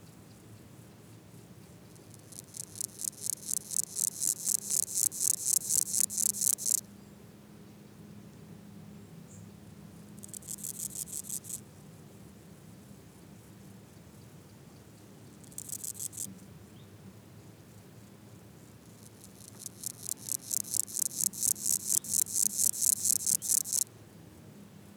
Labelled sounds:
Meadow Grasshopper (Pseudochorthippus parallelus)
- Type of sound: calling song